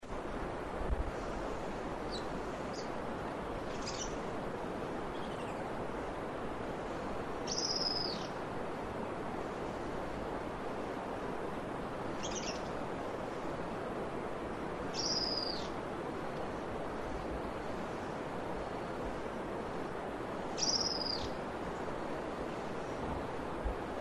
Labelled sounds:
Cinnamon-faced Tyrannulet (Phylloscartes parkeri)
- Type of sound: song
- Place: Manu Road below San Pedro, Peru
- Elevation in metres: 1200
- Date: 2006-05-16 10:00
- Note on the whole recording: two birds interacting